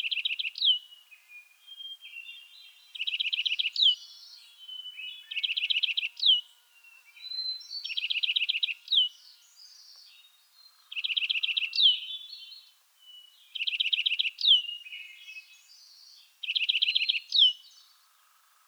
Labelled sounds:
Olive Warbler (Peucedramus taeniatus)
- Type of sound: dawn song